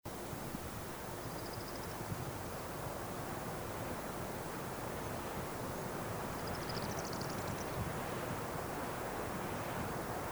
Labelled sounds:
Pale-tailed Canastero (Asthenes huancavelicae)
- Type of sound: song
- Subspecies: usheri
- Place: Apurímac: 1.5 km W Mutca, Peru
- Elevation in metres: 2770
- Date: 1987-03-16
- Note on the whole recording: Heavily distorted. Collected (ZMUC 102921). First cut natural, last after playback. Ref. tape 3A 1-,,,-28nv, -47pb